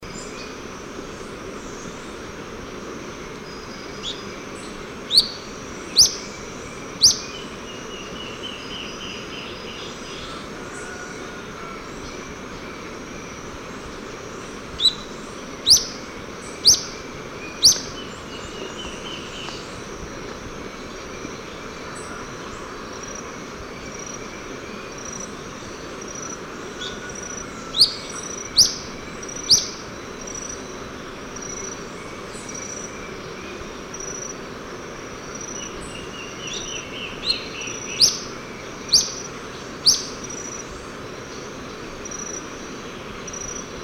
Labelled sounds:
Olive-faced Flatbill (Tolmomyias viridiceps)
- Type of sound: song
- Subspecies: viridiceps
- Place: Napo: Estero Ayapata 3.5.km WSW Archidona, Ecuador
- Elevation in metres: 600
- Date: 1991-09-29 06:10